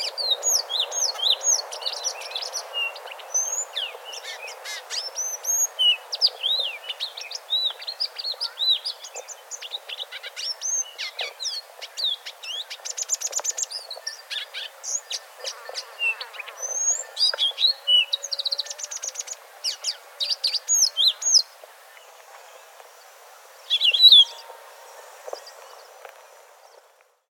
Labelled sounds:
Southern Grosbeak-Canary (Crithagra buchanani)